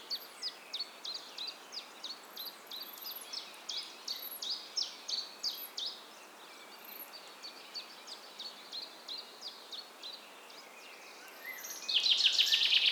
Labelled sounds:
Common Chaffinch (Fringilla coelebs)
- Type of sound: song